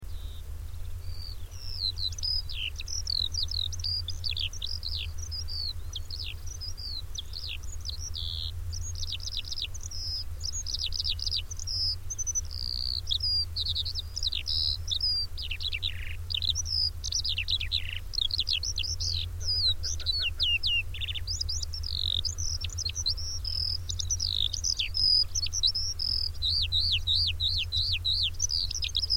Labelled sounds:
Eurasian Skylark (Alauda arvensis)
- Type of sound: Song
- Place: Top Fields, Portland Bill, United Kingdom
- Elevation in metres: 40
- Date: 2010-05-14 19:30